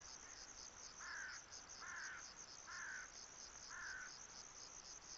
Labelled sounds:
Hooded Crow (Corvus cornix)
- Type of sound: call
- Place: Ileksky District, Orenburgskaya oblast, Russian Federation
- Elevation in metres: 50
- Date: 2013-07-01 19:30